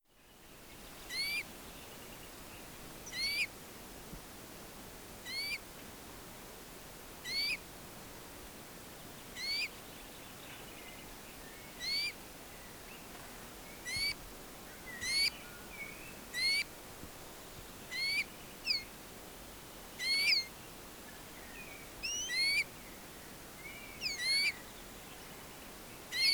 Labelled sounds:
Azores Bullfinch (Pyrrhula murina)
- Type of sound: call
- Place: S.Miguel, Açores, Portugal
- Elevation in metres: 700
- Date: 2015-07-05 15:00
- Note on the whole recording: 2 birds perched in a Cryptomeria after being flushed